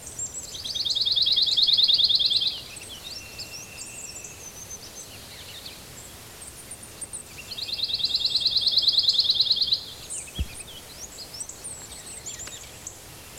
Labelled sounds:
Pine Warbler (Setophaga pinus)
- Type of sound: song